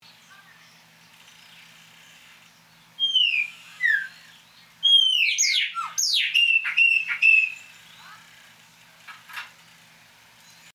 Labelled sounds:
Chopi Blackbird (Gnorimopsar chopi)
- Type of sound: song
- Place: Pousada Piuval, Poconé, Mato Grosso, Brazil
- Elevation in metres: 120
- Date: 2019-09-08 13:00